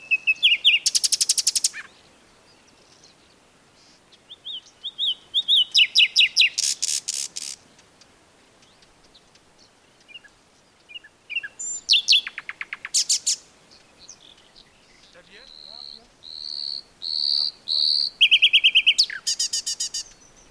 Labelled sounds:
Common Nightingale (Luscinia megarhynchos)
- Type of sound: song